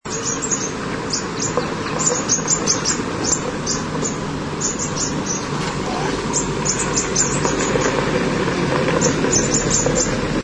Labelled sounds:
Crimson Sunbird (Aethopyga siparaja)
- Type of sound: song
- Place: sattal, India
- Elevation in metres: 1300
- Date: 2012-05-17